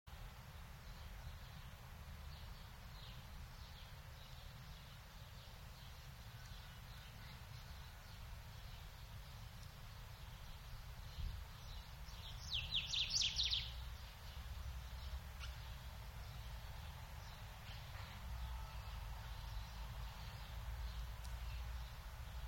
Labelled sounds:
House Bunting (Emberiza sahari)
- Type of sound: song
- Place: oualidia, el jadida, marruecos, Morocco
- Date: 2017-06-21